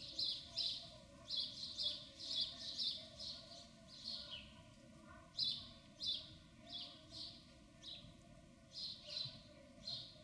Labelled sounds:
House Sparrow (Passer domesticus)